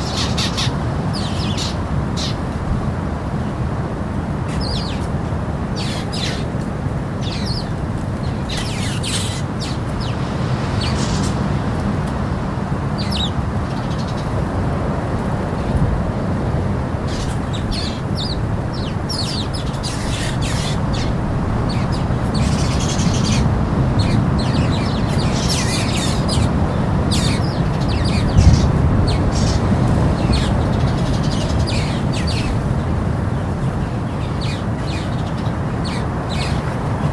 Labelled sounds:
Iago Sparrow (Passer iagoensis)
- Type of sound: call